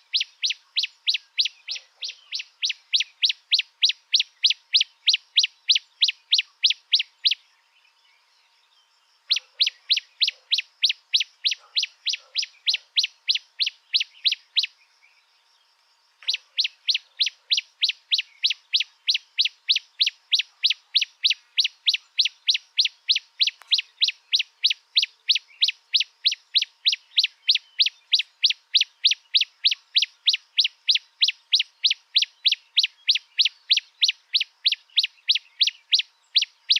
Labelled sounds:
Common Tailorbird (Orthotomus sutorius)
- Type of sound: song